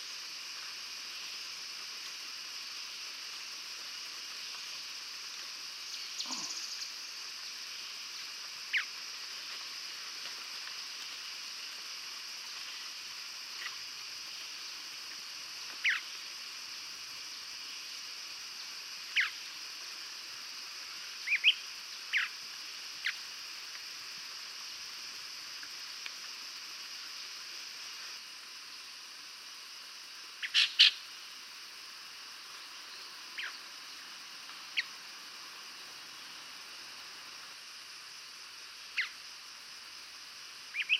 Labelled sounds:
Large Woodshrike (Tephrodornis virgatus)